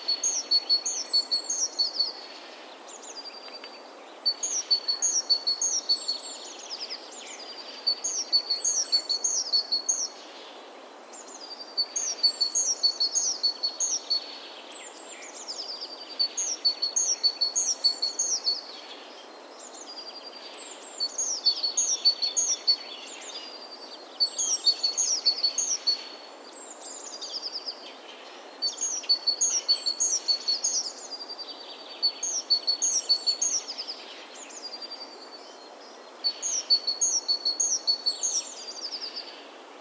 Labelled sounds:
Great Tit (Parus major)
- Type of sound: song